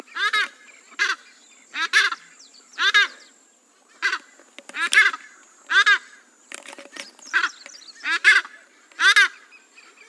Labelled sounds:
White-bellied Bustard (Eupodotis senegalensis)
- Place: Kwa Kuchinia, Babati Rural, Manyara Region, Tanzania
- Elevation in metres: 1000
- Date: 2023-04-24 16:00